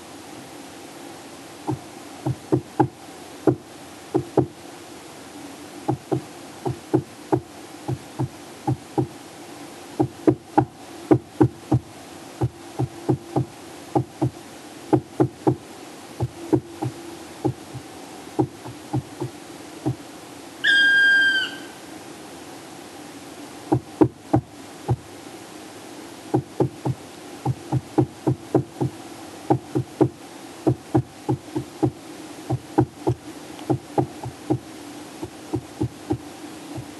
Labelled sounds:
Black Woodpecker (Dryocopus martius)
- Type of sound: drumming